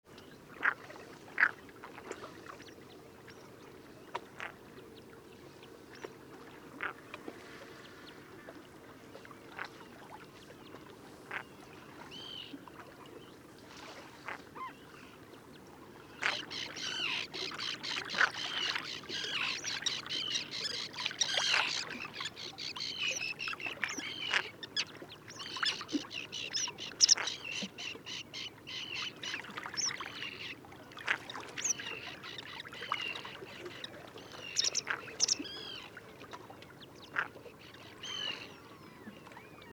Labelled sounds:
Red-breasted Merganser (Mergus serrator)
- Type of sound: alarm call
- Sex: female
- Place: Kråks skjutfält, Karlsborg, Västergötland, Sweden
- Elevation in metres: 100
- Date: 2011-07-26 13:49
- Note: female with 2 pulli